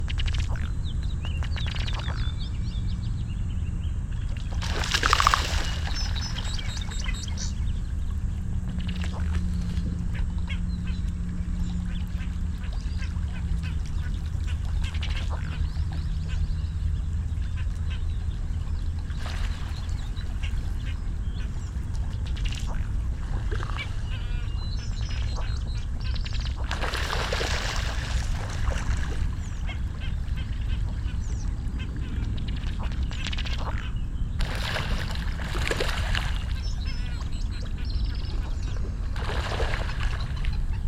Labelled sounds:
Ruddy Duck (Oxyura jamaicensis)
- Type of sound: song
- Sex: male
- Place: Mx, Distrito Federal, Xochimilco, Mexico
- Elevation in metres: 2200
- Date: 2018-07-01 11:30